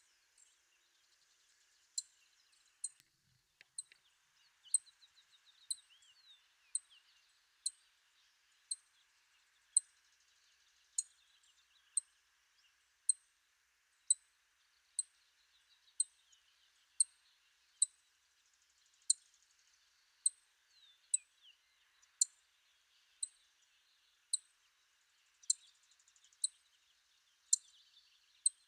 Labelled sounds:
Striped Sparrow (Oriturus superciliosus)
- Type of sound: alarm call